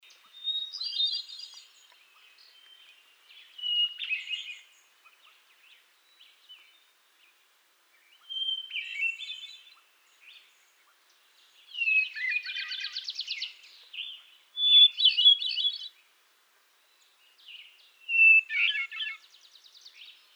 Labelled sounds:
Hermit Thrush (Catharus guttatus)
- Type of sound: song
- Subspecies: auduboni
- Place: Arcadia Campground, Pinalenos, Graham County, Arizona, United States
- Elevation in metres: 2000
- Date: 2015-06-02 18:35
- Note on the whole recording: singing from medium height inside a conifer; auduboni